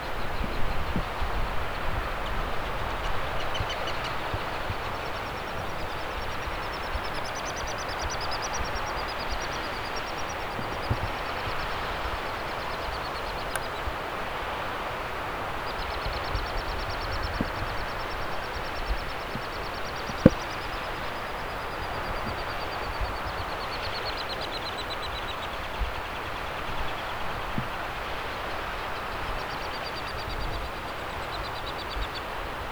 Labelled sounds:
White-chinned Petrel (Procellaria aequinoctialis)